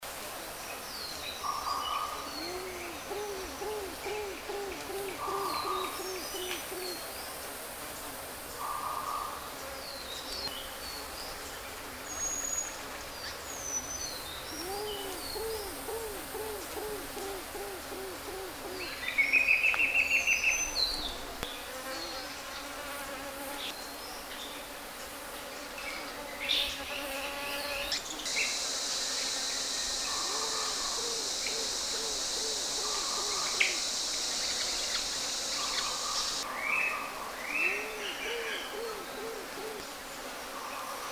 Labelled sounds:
Red-capped Coua (Coua ruficeps)
- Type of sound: call
- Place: Berenty Reserve, Toliara Prov., Madagascar
- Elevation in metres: 160
- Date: 2013-12-11 09:00
- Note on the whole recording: low contact calls. Also split as Green-capped Coua Coua olivaceiceps